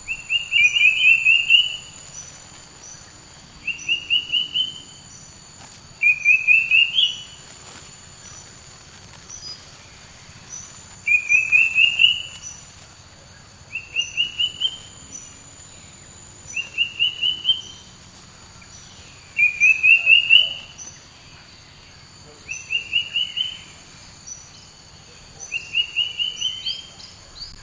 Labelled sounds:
Square-tailed Drongo-Cuckoo (Surniculus lugubris)
- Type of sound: song